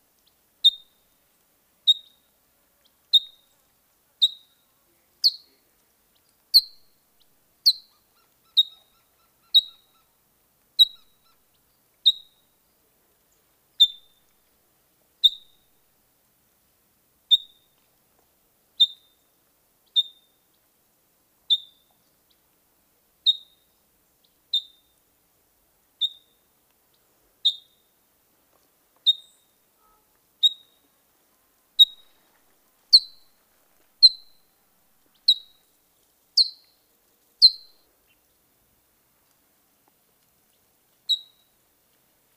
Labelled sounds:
Abert's Towhee (Melozone aberti)
- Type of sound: call